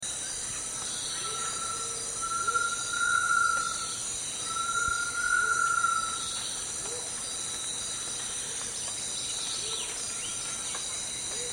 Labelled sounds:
Great Tinamou (Tinamus major)
- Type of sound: call
- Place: Pipeline Road, Colon, Panama
- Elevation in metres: 100
- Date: 2008-06-30 7:30